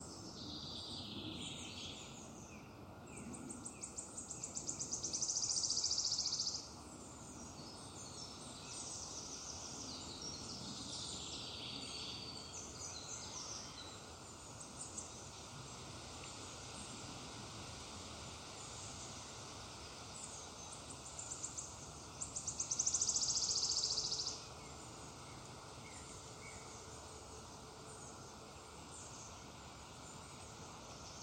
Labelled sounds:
Wood Warbler (Phylloscopus sibilatrix)
- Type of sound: song
- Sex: male
- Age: adult
- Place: Stockholm, Stockholm Municipality, Stockholms län, Sweden
- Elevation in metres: 30
- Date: 2021-06-21 10:00